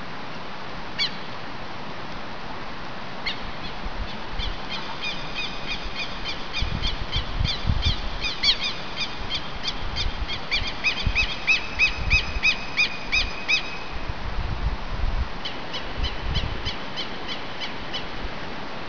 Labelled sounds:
Southern Lapwing (Vanellus chilensis)
- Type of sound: alarm call
- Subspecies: lampronotus
- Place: Rio Bonito de Baixo - Nova Friburgo - RJ, Brazil
- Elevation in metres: 850
- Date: 2014-08-03 13:00